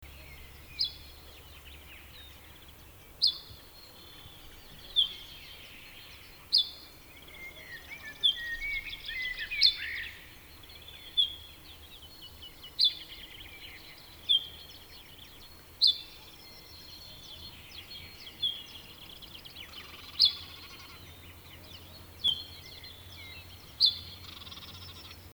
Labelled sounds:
Ortolan Bunting (Emberiza hortulana)
- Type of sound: alarm call
- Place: Akşahap, Akseki, Antalya Province, Turkey
- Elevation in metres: 700
- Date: 2000-05-13 19:00